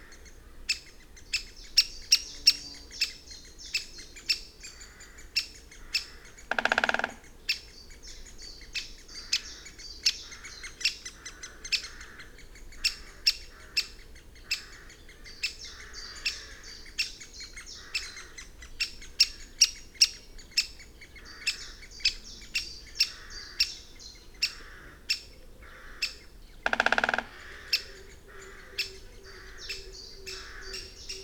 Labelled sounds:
Great Spotted Woodpecker (Dendrocopos major)